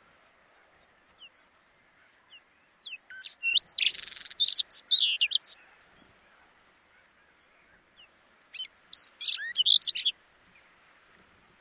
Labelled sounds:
Whinchat (Saxicola rubetra)